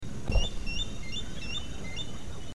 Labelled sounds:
Great Stone-curlew (Esacus recurvirostris)
- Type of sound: call
- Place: Ranganathittu Bird Sanctuary, Cauvery River, Karnataka, India
- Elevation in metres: 690
- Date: 2010-01-27